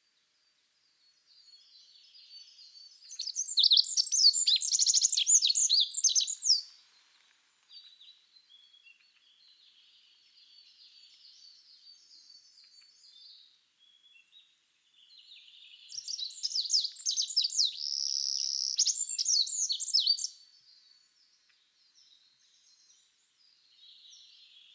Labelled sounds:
Olive-backed Pipit (Anthus hodgsoni)
- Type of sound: song